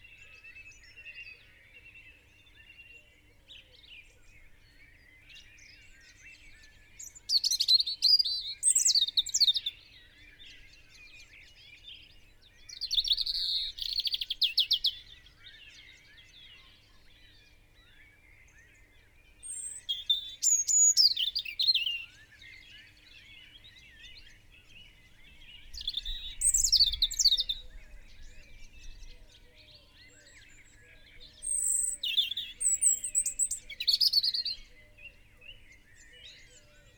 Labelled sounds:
European Robin (Erithacus rubecula)
- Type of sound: song